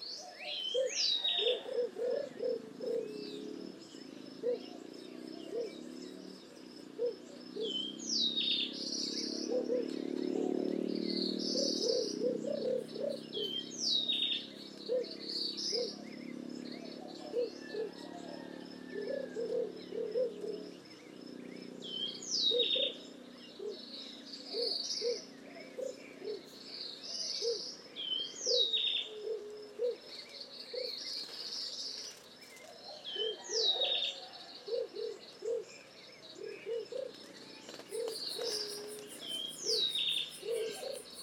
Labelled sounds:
Russet-crowned Motmot (Momotus mexicanus)